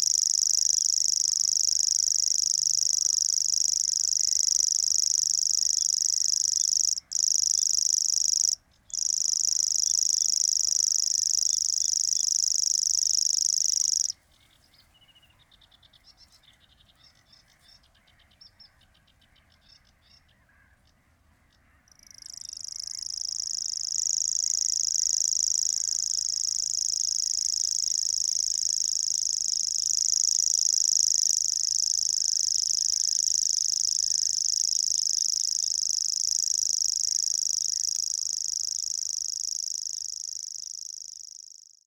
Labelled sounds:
Common Grasshopper Warbler (Locustella naevia)
- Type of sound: song